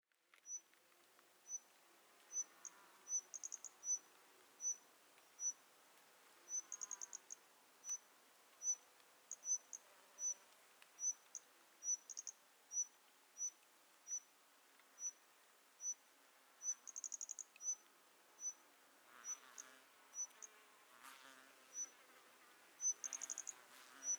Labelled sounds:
Blue-capped Redstart (Phoenicurus coeruleocephala)
- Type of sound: call
- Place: Zaamin Ultra (near Myk), Zaamin District, Jizzakh Region, Uzbekistan
- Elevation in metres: 2500
- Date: 2021-06-17 10:08